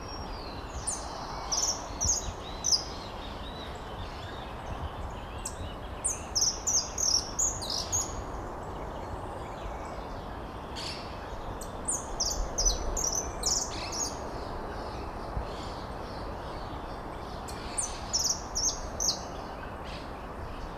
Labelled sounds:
Saffron Finch (Sicalis flaveola)
- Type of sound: song